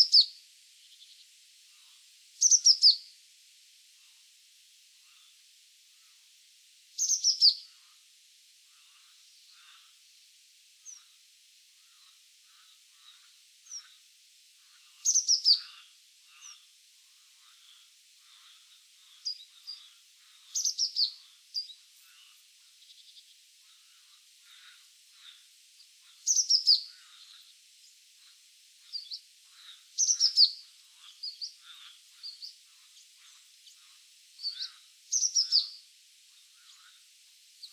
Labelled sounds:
Azure Tit (Cyanistes cyanus)
- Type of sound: call